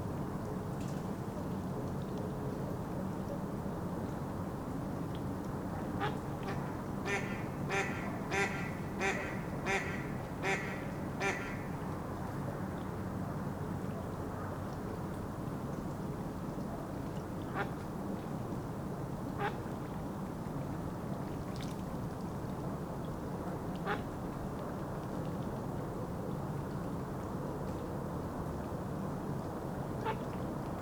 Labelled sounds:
Mallard (Anas platyrhynchos)
- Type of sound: call